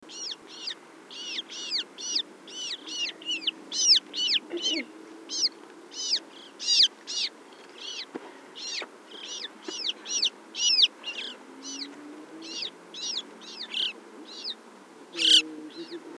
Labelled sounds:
Alpine Chough (Pyrrhocorax graculus)
- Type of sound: begging call
- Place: Les Contamines-Montjoie, Haute-Savoie, Rhone-Alpes, France
- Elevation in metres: 2500
- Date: 2008-08-14 11:30